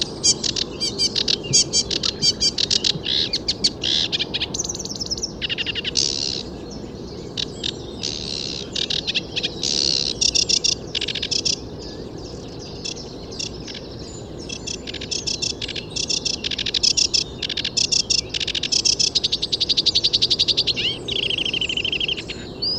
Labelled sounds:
Sedge Warbler (Acrocephalus schoenobaenus)
- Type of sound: song